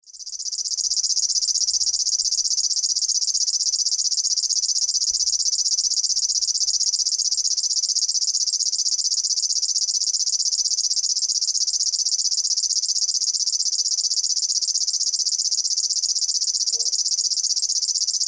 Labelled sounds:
River Warbler (Locustella fluviatilis)
- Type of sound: song
- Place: Gmina Szydłowo (near Dębsk), mławski, mazowieckie, Poland
- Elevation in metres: 140
- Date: 2016-06-14 00:30